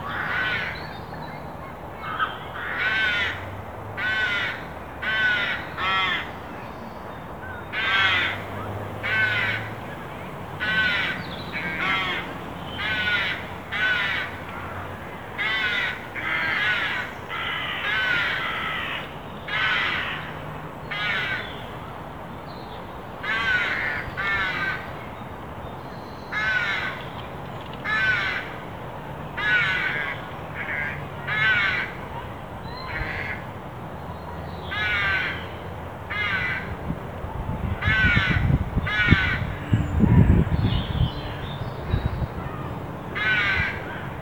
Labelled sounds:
Rook (Corvus frugilegus)